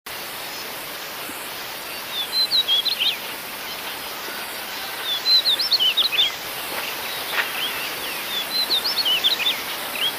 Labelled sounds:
Jerdon's Bush Chat (Saxicola jerdoni)
- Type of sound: song
- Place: Mekong River, Amphoe Pakchom, Chang Wat Loei, Thailand
- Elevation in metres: 200
- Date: 2000-04-22 07:30
- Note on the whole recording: Male singing from perch in presumed Homonoia riparia scrub on sandbank Mekong River. One of four singing males in a relatively small area. This recording was originally made available on Jelle Scharringa's DVD compilation Birds of Tropical Asia